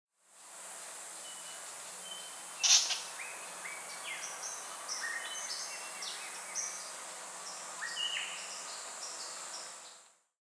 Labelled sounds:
Rufous Shrikethrush (Colluricincla rufogaster)
- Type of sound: call
- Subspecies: griseata
- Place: Julatten, Mareeba Shire, Queensland, Australia
- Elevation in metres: 440
- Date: 2020-01-15 09:30
- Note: Scold